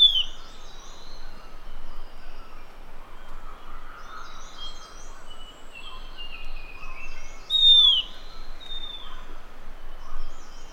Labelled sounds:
Long-billed Wren-Babbler (Napothera malacoptila)
- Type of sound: call